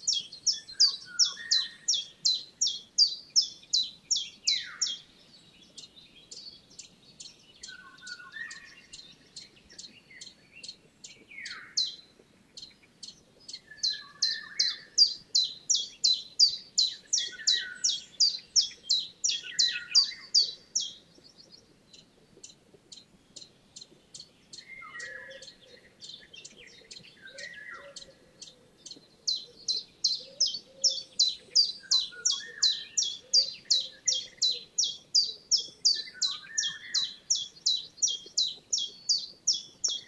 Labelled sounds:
Common Chiffchaff (Phylloscopus collybita)
- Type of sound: song